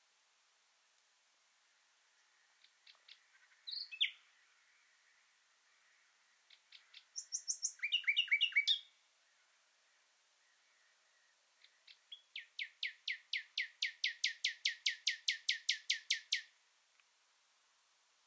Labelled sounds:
Common Nightingale (Luscinia megarhynchos)
- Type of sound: song